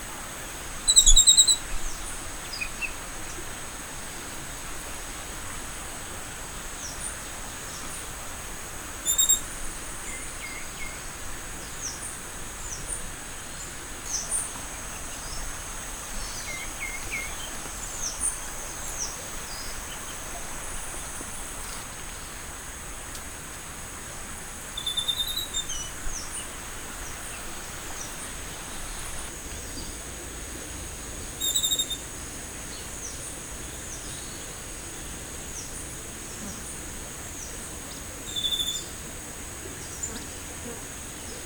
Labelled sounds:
Cinnamon Becard (Pachyramphus cinnamomeus)
- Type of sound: song
- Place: Camino de Peñas Blancas, Torti, Panama
- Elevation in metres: 200
- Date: 2017-12-21 09:56
- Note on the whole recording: A pair of Cinnamon Becards singing while foraging. Many cuts here over about 5 min of recording. Recording was noise-reduced to lessen sound of creek (I was standing in) and normalized to -3 dB